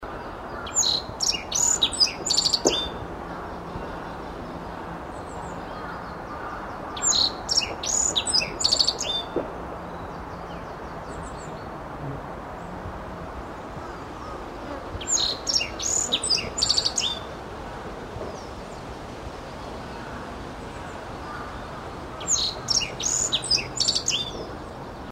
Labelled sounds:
Black-faced Bunting (Emberiza spodocephala)
- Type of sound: song
- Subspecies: personata
- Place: Peschanskoe, Anivskii, Sakhalin Oblast, Russian Federation
- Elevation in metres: 0
- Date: 2013-07-14 12:00